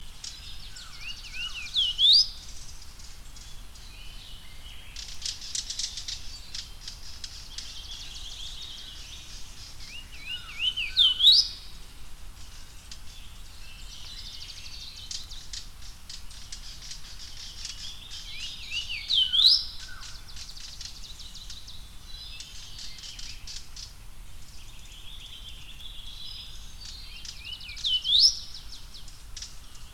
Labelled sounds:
Golden-crowned Warbler (Basileuterus culicivorus)
- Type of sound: song
- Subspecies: culicivorus
- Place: Lagos de Montebello, Chiapas, Mexico
- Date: 2003-04-12 07:30
- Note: ID certainty 100%. (Archiv. tape 164 side B track 22 seq. A)